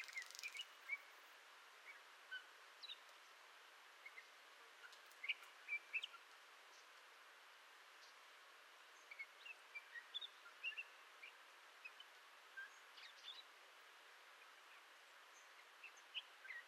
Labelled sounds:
Scott's Oriole (Icterus parisorum)
- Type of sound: subsong